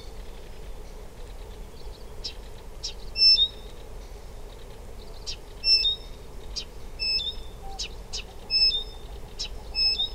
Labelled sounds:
Blyth's Reed Warbler (Acrocephalus dumetorum)